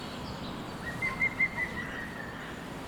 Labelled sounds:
Grey-headed Woodpecker (Picus canus)
- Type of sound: song
- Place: Lahn-Dill-Kreis (near Braunfels), Gießen, Hessen, Germany
- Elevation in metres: 240
- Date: 2018-04-03 11:30